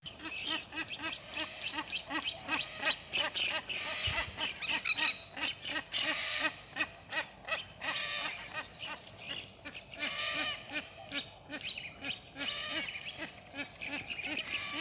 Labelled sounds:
Raja Shelduck (Radjah radjah)
- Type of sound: alarm call, flight call
- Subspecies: rufitergum
- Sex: female, male
- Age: adult
- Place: Nightcliff, Darwin Municipality, Northern Territory, Australia
- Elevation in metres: 10
- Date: 2021-11-23 06:11
- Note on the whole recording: calls made from pair flying in to land at beginning of recording; pair landed c. 15 m from recordist and one began foraging on flat land with short vegetation next to shallow canal, occasionally walking into canal water; deep clucking vocalisations made by one bird (male ,or female?) which was mostly wary and watching recordist, the high-pitch clipping by other bird (female, or male?) which mostly foraged; agitated calls at 5:35 in response to another pair of Radjah Shelducks flying overhead; vocalisations ceased after recordist moved away